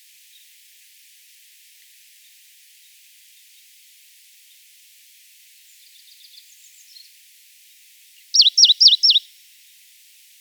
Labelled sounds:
Dusky Warbler (Phylloscopus fuscatus)
- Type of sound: song